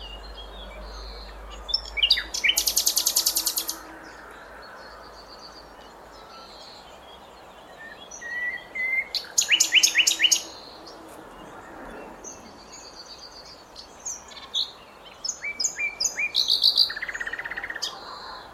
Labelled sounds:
Common Nightingale (Luscinia megarhynchos)
- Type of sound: song